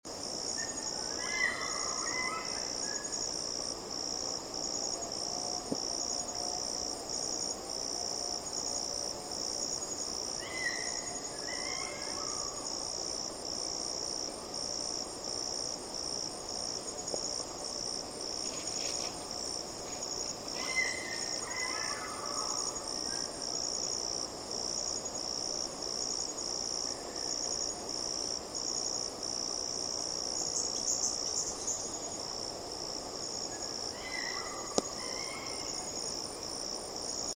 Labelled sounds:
Dusky Megapode (Megapodius freycinet)
- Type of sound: call
- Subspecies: freycinet
- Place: Waigeo Selatan, Kabupaten Raja Ampat, Papua Barat, Indonesia
- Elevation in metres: 110
- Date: 2015-06-28 11:00
- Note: Remained out of sight as usual